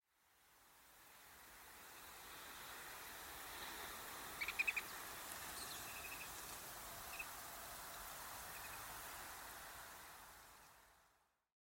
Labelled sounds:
Ruddy Turnstone (Arenaria interpres)
- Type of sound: call
- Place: Litoral de Moledo (near Vila Praia de Âncora), Caminha, Viana do Castelo, Portugal
- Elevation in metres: 10
- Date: 2021-08-19 18:57